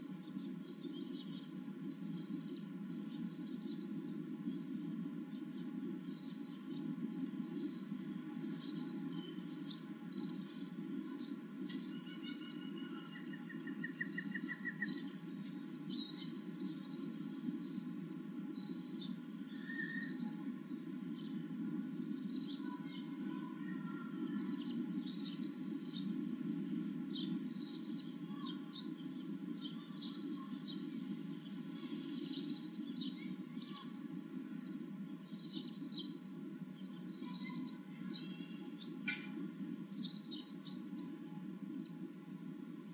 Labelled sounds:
Eurasian Blue Tit (Cyanistes caeruleus)
- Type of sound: call, song
- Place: Bobingen / Schwettinger -in Bayern, Germany
- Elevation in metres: 516
- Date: 2022-02-15